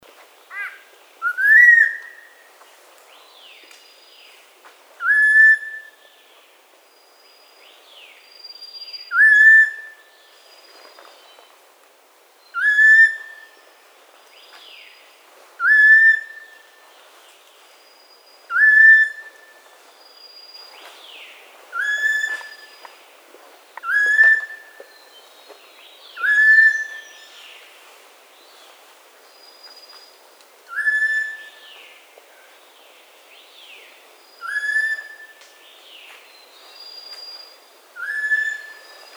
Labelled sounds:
Rusty Laughingthrush (Pterorhinus poecilorhynchus)
- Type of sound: song
- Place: Dasyeushan Forest Reserve (upper section), Taiwan
- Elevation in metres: 1800
- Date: 2014-05-30 12:32